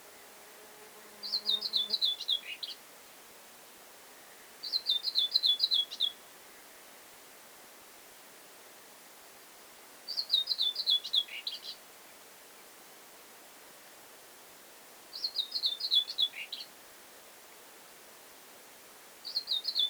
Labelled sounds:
Common Whitethroat (Curruca communis)
- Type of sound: song